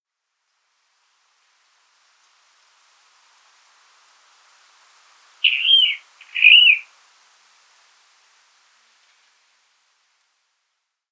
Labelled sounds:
Water Rail (Rallus aquaticus)
- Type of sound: flight call, nocturnal flight call, song
- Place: Arnhem, Arnhem, Gelderland, Netherlands
- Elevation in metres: 10
- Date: 2019-06-27 23:30